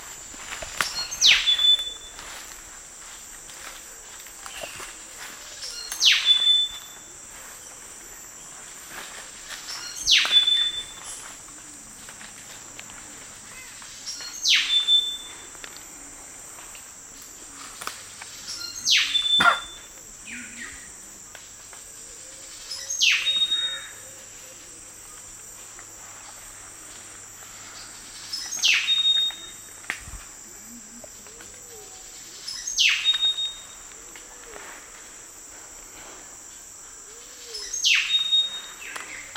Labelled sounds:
White-bellied Thicket Fantail (Rhipidura leucothorax)
- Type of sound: song
- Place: Nimbokrang, Papua, Indonesia
- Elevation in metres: 70
- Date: 2019-08-23 07:30